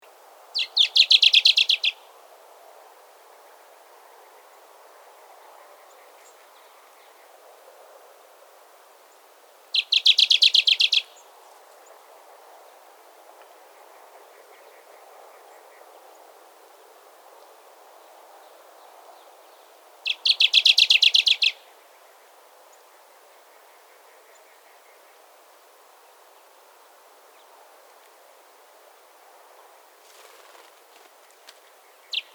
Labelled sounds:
Canyon Towhee (Melozone fusca)
- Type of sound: song
- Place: Catalina State Park, Pima Co., Arizona, United States
- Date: 2008-02-23 06:58